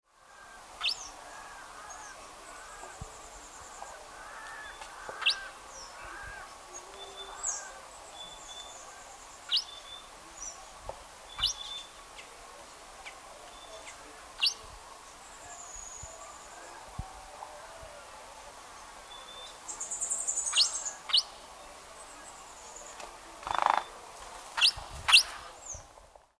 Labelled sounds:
Red Tanager (Piranga flava)
- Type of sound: call
- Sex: male
- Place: Piranhas, Goiás, Brazil
- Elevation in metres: 440
- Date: 2015-06-03 18:30